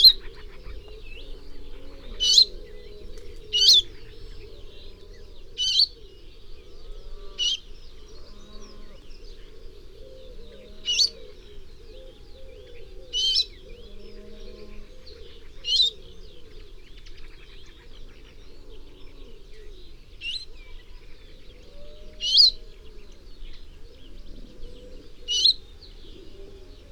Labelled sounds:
Willow Warbler (Phylloscopus trochilus)
- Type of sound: call